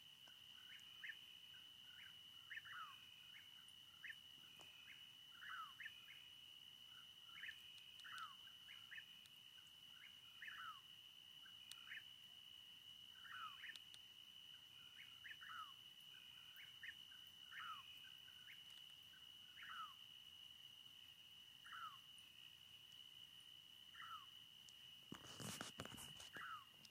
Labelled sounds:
Mexican Whip-poor-will (Antrostomus arizonae)